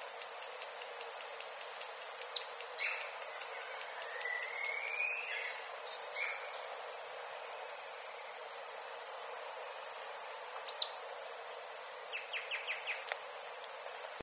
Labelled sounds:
Grey Elaenia (Myiopagis caniceps)
- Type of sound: call